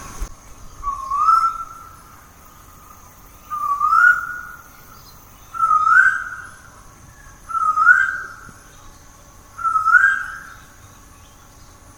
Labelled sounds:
Pacific Koel (Eudynamys orientalis)
- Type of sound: call
- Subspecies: cyanocephalus
- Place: Toohey Forest, Brisbane, Australia
- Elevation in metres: 65
- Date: 2009-01-04